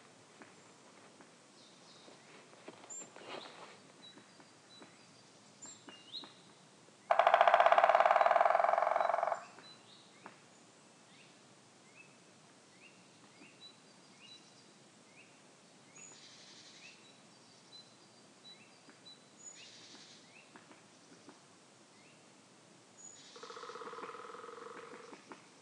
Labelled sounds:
White-backed Woodpecker (Dendrocopos leucotos)
- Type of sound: drumming